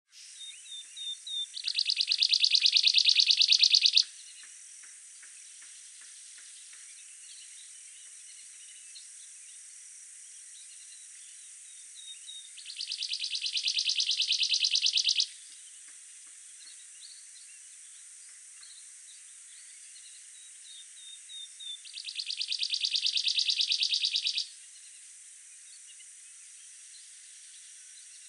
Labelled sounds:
Cinnamon Bracken Warbler (Bradypterus cinnamomeus)
- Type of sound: song
- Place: Plains around Chelinda, Nyika NP, Malawi
- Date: 2017-12-10 15:30